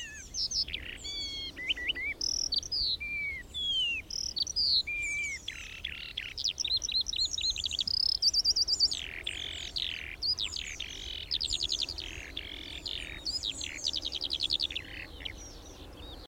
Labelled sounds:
Eurasian Skylark (Alauda arvensis)
- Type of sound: song